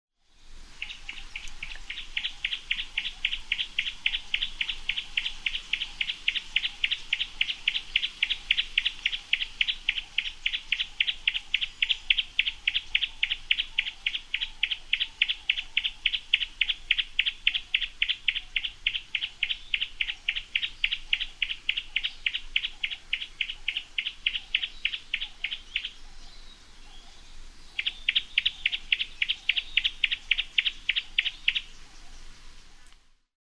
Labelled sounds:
Yellow-breasted Apalis (Apalis flavida)
- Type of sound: song
- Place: Mole National Park, Ghana
- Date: 2022-03-16 07:00